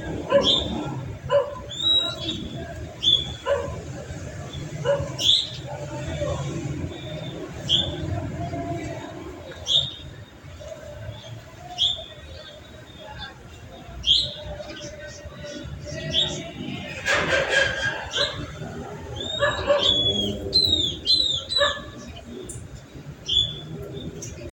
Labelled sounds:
House Sparrow (Passer domesticus)